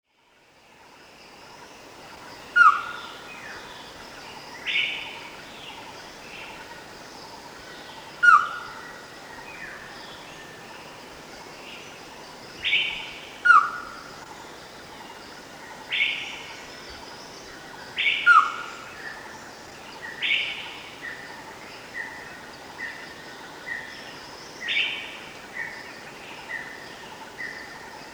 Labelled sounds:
Blue-rumped Pitta (Hydrornis soror)
- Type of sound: song
- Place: Vietnam Cat Tien National Park, Cochinchina, Vietnam
- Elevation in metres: 370